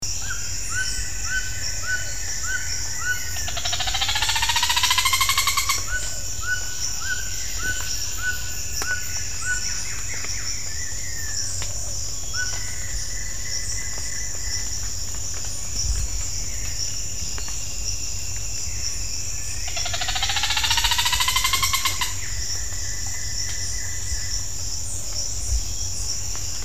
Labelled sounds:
Peruvian Recurvebill (Syndactyla ucayalae)
- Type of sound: song
- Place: Madre de Dios, CICRA, Peru
- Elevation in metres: 250
- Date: 2007-01-12 6:49